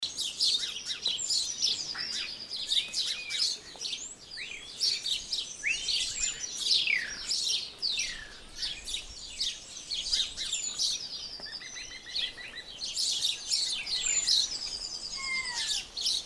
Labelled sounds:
Spotless Starling (Sturnus unicolor)
- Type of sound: call, song
- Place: El Condado (near El Rocío), Huelva, Andalucía, Spain
- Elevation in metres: 10
- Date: 2014-02-19 08:30
- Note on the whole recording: Male singing from antenna, imitating wryneck (?) or kestrel (?) and quarreling with neighbour, and house sparrows spoiling the recording